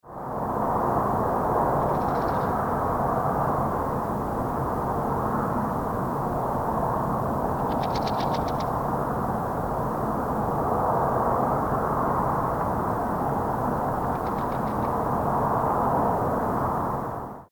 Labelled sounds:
Fieldfare (Turdus pilaris)
- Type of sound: nocturnal flight call
- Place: Pihlajamäki, Helsinki, Uusimaa, Finland
- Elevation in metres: 40
- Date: 2020-02-14 00:37